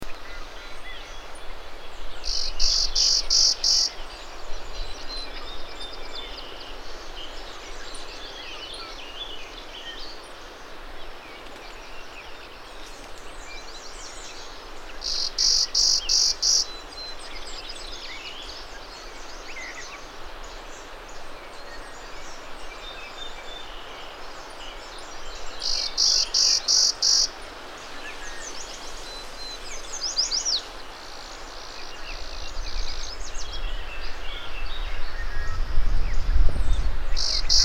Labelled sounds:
Clay-colored Sparrow (Spizella pallida)
- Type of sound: km south of Fishing Lake, SK song
- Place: Canada
- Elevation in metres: 3
- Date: 2013-05-30 06:47